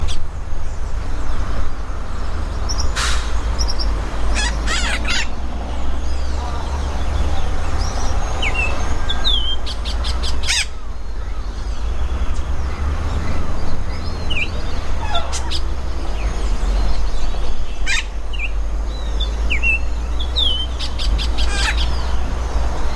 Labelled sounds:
Red-shouldered Macaw (Diopsittaca nobilis)
- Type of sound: call
- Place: Botanic Gardens, Georgetown, Guyana
- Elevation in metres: 15
- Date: 2010-03-13 06:04
- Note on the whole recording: natural vocalization, perched